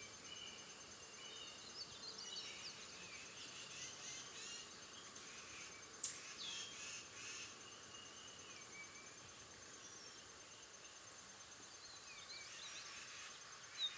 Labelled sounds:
Painted Bunting (Passerina ciris)
- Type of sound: song